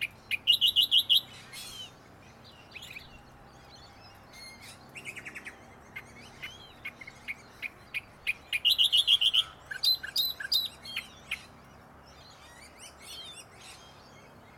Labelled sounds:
Australian Reed Warbler (Acrocephalus australis)
- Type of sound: song